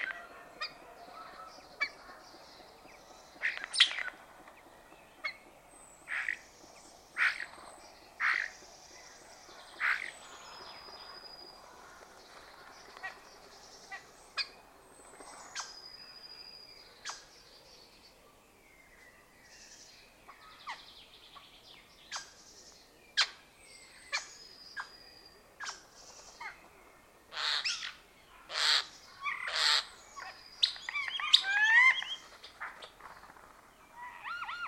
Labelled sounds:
Common Starling (Sturnus vulgaris)
- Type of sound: song